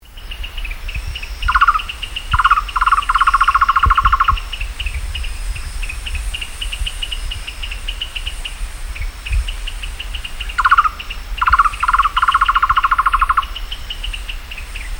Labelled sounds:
Flame-fronted Barbet (Psilopogon armillaris)
- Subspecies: armillaris
- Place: Gunung Halimun National Park, Java, Indonesia
- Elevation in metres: 1000
- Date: 1986-08-02 11:00